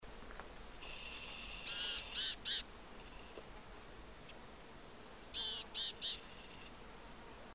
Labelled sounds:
Black-tailed Gnatcatcher (Polioptila melanura)
- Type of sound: call
- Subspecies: lucida
- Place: Canon Guadalupe, Sierra Juarez, Baja California, Mexico
- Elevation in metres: 400
- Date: 2008-05-08
- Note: female 2x